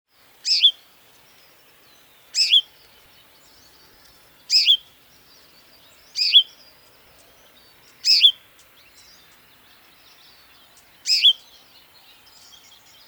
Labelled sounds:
Hutton's Vireo (Vireo huttoni)
- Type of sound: call, song
- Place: Bird and Butterfly Garden, Tijuana River Valley Regional Park, San Diego Co, California, United States
- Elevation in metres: 10
- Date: 2021-03-31 06:44
- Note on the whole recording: it called once